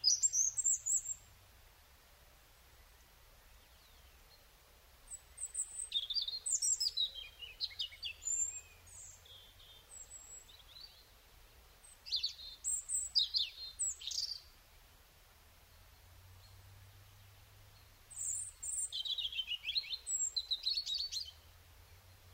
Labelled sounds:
European Robin (Erithacus rubecula)
- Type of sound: song